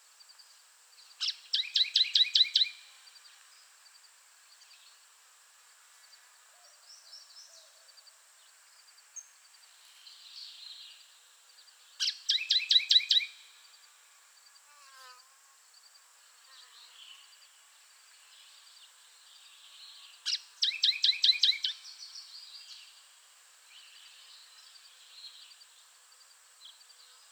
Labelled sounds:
Canyon Towhee (Melozone fusca)
- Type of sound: song